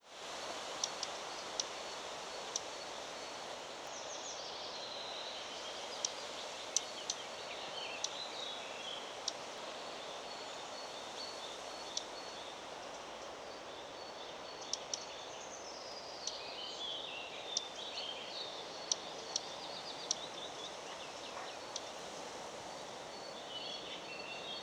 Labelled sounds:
Red-breasted Flycatcher (Ficedula parva)
- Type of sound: alarm call, call
- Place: Södra lundsjön, Ottenby, Sweden
- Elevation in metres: 0
- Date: 2020-05-17 09:00